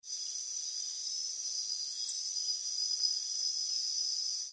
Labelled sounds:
Golden Tanager (Tangara arthus)
- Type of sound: flight call
- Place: Reserva Las Tangaras, Mindo, Pichincha, Ecuador
- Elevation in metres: 1400
- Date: 2013-12-15 16:47
- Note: Habitat: primary forest, secondary forest